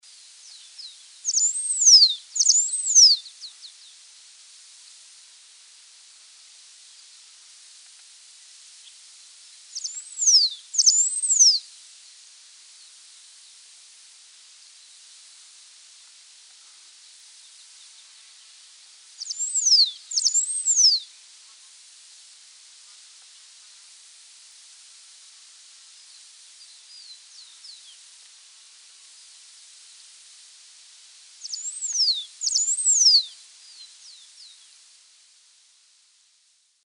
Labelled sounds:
Blue Finch (Porphyrospiza caerulescens)
- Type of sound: Song
- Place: Parque Nacional da Serra do Cipó, Minas Gerais State, Brazil
- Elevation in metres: 1200
- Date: 1999-12-16 09:45
- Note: Above Hotel Chapéu do Sol. Campo rupestre. Single male in small tree